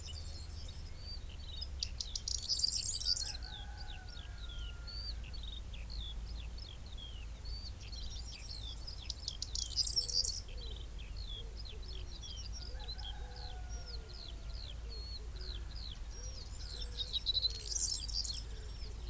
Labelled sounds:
Corn Bunting (Emberiza calandra)
- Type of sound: call, song
- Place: Ryedale District (near West Lutton), North Yorkshire, England, United Kingdom
- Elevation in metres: 120
- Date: 2018-07-13 05:42